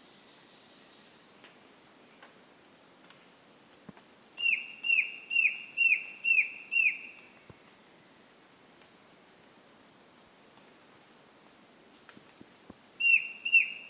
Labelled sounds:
Black-headed Antbird (Percnostola rufifrons)
- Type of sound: song